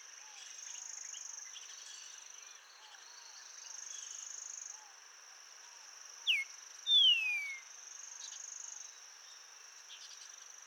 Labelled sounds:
Cinnamon-bellied Saltator (Saltator grandis)
- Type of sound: song